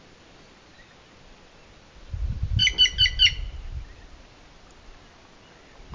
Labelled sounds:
Green Jay (Cyanocorax luxuosus)
- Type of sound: call
- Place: Paso de Ovejas, Veracruz, Mexico
- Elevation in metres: 260
- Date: 2019-07-12 11:00
- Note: Audio amplificado 15db, grabación con celular huawei